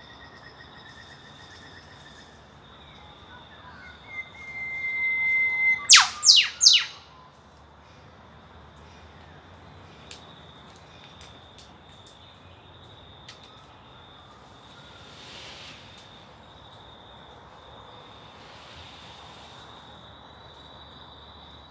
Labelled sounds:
Eastern Whipbird (Psophodes olivaceus)